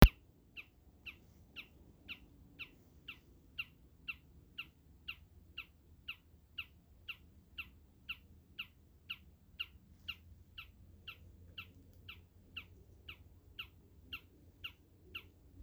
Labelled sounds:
Ampay Tapaculo (Scytalopus whitneyi)
- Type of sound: song
- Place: Santuario Nacional de Ampay, Tamburco, Abancay, Apurímac, Peru
- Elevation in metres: 3000
- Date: 2021-07-03 09:21
- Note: Song recorded in a trail next to a bambú stand (Chusquea sp.)